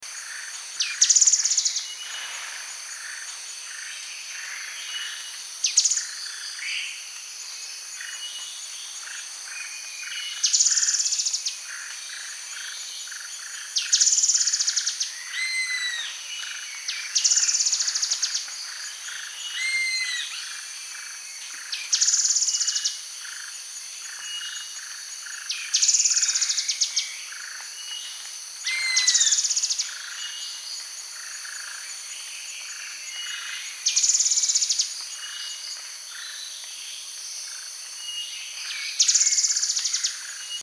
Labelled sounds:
Grey-headed Canary-flycatcher (Culicicapa ceylonensis)
- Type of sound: song
- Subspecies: antioxantha
- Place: Taman Negara: Merapoh entrance road, Pahang, Malaysia
- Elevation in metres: 180
- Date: 2016-08-26 08:59